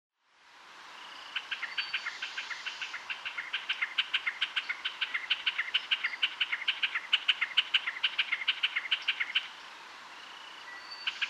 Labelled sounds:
Stripe-faced Greenbul (Arizelocichla striifacies)
- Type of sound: song
- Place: Magamba forest reserve, Tanga, Tanzania
- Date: 2019-11-02 17:30